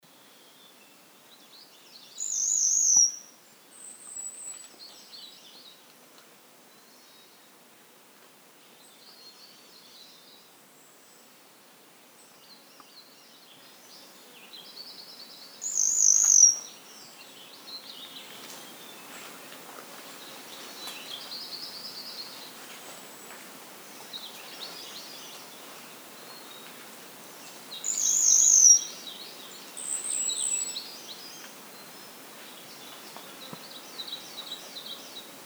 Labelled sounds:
Sulawesi Bush Warbler (Locustella castanea)
- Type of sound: song
- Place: Sulawesi, Lore Lindu, upper Anaso Trail, Poso, Indonesia
- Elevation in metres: 2200
- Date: 2014-08-14 10:19